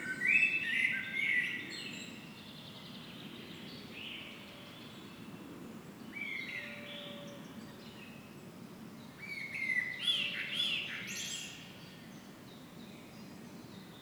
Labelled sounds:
Common Blackbird (Turdus merula)
- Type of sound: song